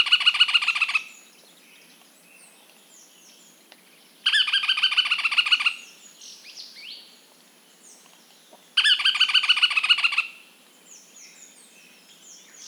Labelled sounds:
White-eyed Foliage-gleaner (Automolus leucophthalmus)
- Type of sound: song